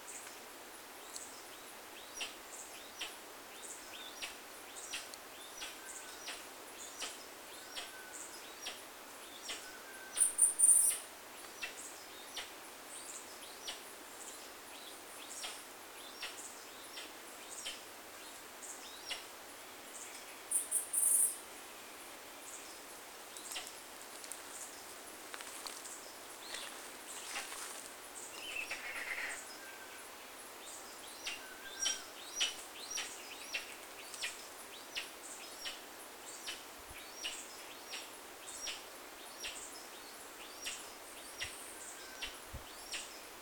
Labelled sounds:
Sickle-winged Guan (Chamaepetes goudotii)